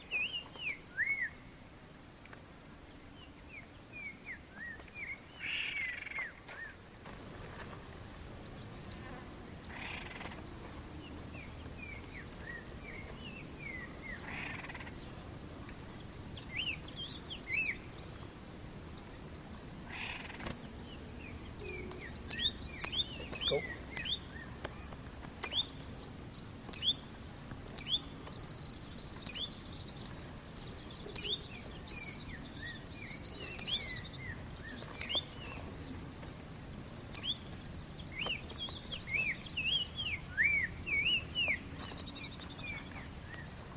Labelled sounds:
Black-crowned Tchagra (Tchagra senegalus)